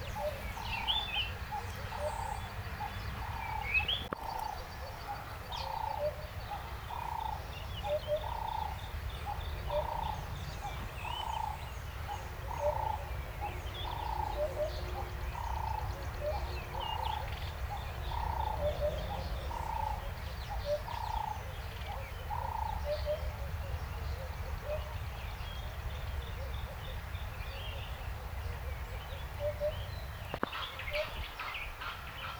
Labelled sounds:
African Hoopoe (Upupa africana)
- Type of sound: call